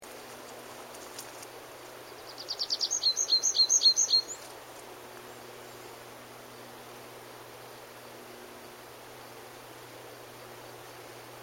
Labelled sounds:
Tree Pipit (Anthus trivialis)
- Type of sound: song
- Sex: male
- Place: La Teste-de-Buch, Gironde, Aquitaine, France
- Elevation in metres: 10
- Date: 2013-06-22 11:00